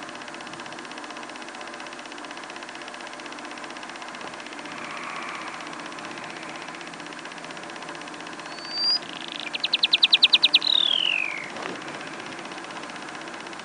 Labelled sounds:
African Rock Pipit (Anthus crenatus)
- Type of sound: song